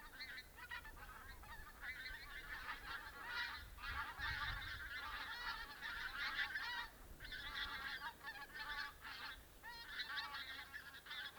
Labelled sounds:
Pink-footed Goose (Anser brachyrhynchus)
- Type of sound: nocturnal flight call